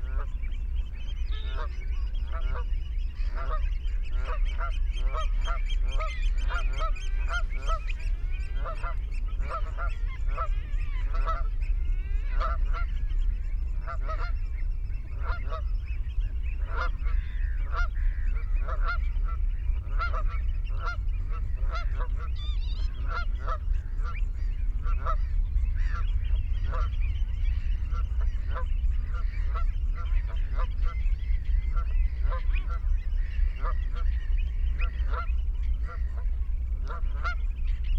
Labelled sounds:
Black-headed Gull (Chroicocephalus ridibundus)